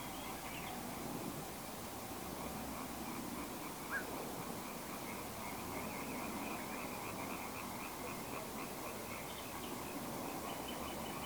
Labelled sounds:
Black-crowned Night Heron (Nycticorax nycticorax)
- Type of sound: nocturnal flight call
- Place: Presly, Cher, Centre-Val de Loire, France
- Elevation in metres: 220
- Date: 2021-05-28 04:00
- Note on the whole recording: Hello, An idea ?